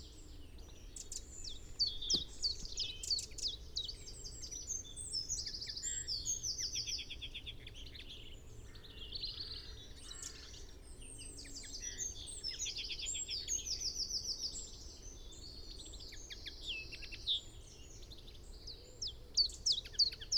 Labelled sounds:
Common Chiffchaff (Phylloscopus collybita)
- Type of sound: call, song
- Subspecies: collybita
- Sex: male
- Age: adult
- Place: Ryedale District (near East Lutton), North Yorkshire, England, United Kingdom
- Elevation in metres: 100
- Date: 2022-04-21 07:24
- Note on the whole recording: Chiffchaff song ... call ... not edited ... background noise ... pair at nest site